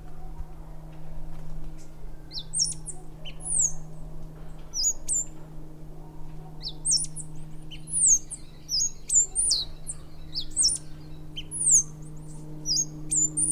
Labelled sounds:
Grey-browed Brushfinch (Arremon assimilis)